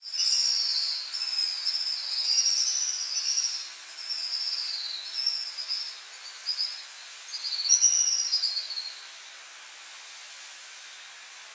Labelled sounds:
House Swift (Apus nipalensis)
- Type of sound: call, song
- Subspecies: subfurcatus
- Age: adult
- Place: Bukit Gombak estate (near Singapore), Singapore
- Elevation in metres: 20
- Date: 2024-04-14 08:00